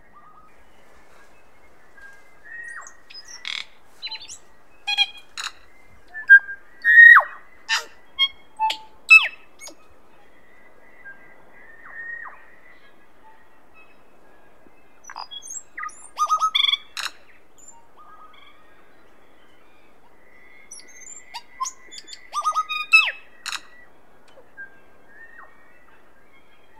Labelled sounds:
Tui (Prosthemadera novaeseelandiae)
- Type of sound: song